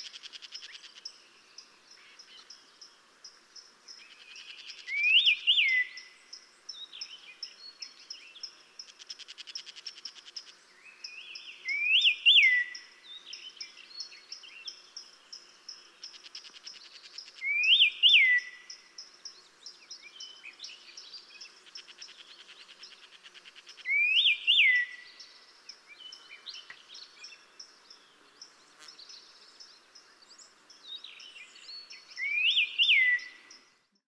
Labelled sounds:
Elliot's Laughingthrush (Trochalopteron elliotii)
- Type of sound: song